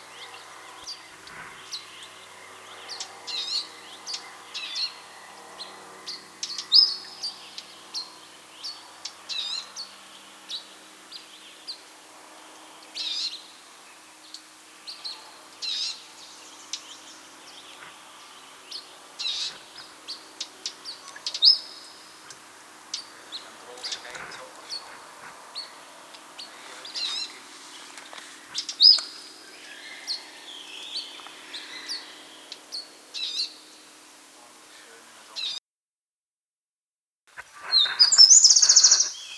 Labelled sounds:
Palestine Sunbird (Cinnyris osea)